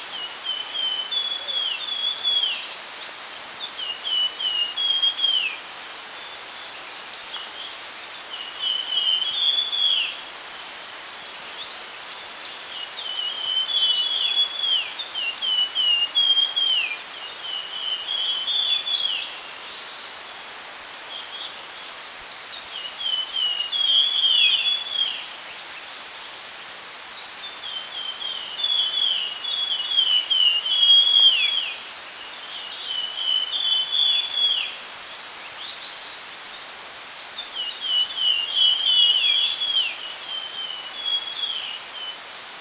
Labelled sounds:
Javan Fulvetta (Alcippe pyrrhoptera)
- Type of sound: call, song
- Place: Kecamatan Cipanas, Cianjur, Jawa Barat, Indonesia
- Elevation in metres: 1400
- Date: 1997-11-19 12:00
- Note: Small party in middle storey of forest, along eastern ridge above the gardens